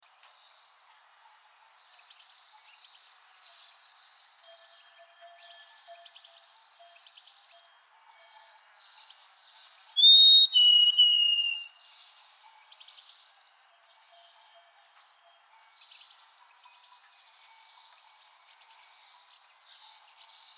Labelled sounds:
White-throated Sparrow (Zonotrichia albicollis)
- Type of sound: song
- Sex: male
- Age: adult
- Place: Arrondissement de Saint-Claude (near Les Bouchoux), Jura, Bourgogne-Franche-Comté, France
- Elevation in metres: 950
- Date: 2022-07-03 08:00